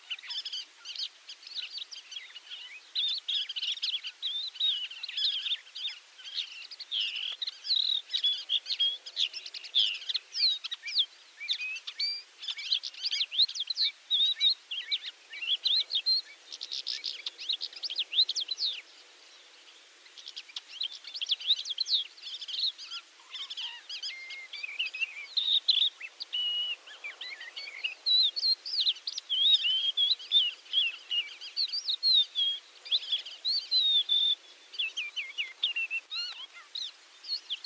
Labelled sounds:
Crested Lark (Galerida cristata)